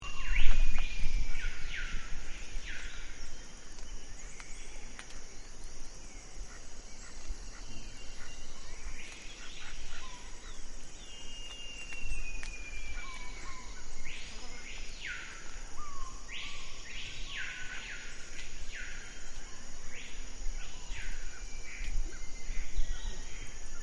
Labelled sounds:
Great Jacamar (Jacamerops aureus)
- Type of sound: song
- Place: Cristalino Jungle Lodge, MT, Brazil
- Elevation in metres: 260
- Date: 2011-09-25 06:34